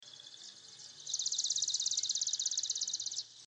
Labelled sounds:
Swamp Sparrow (Melospiza georgiana)
- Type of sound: song
- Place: Cold Lake, Alberta, Canada
- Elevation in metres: 550
- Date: 2013-06-04 04:16